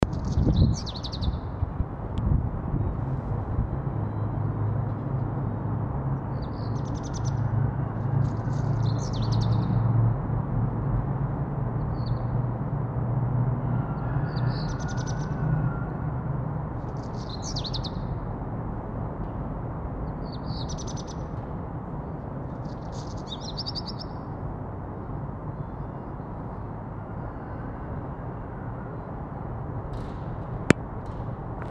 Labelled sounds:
Black Redstart (Phoenicurus ochruros)
- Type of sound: song
- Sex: male
- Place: L'vivs'ka city council (near L'viv), L'vivs'ka oblast, Ukraine
- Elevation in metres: 320
- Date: 2020-04-10 09:30